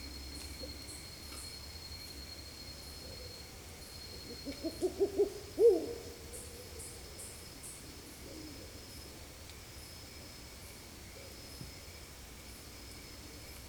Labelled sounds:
Black-banded Owl (Strix huhula)